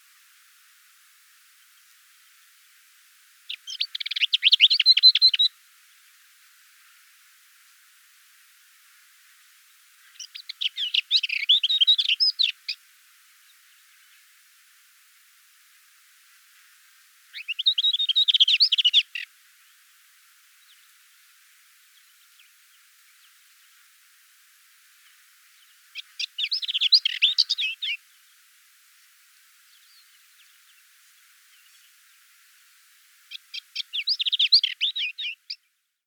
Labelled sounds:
Lesser Whitethroat (Curruca curruca)
- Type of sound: song